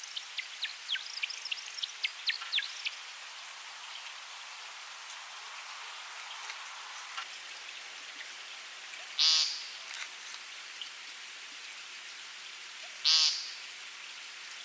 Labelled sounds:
American Woodcock (Scolopax minor)
- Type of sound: flight call